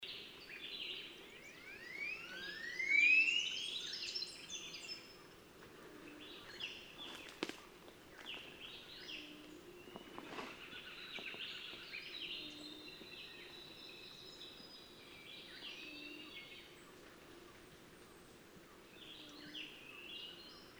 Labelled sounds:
Highland Guan (Penelopina nigra)
- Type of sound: call, flight display
- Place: Campamento El Triunfo, Chiapas, Mexico
- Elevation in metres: 2000
- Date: 2015-03-24 09:42
- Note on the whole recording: widely-spaced whistles best at 2:15 and thereafter, then display flight at 3:56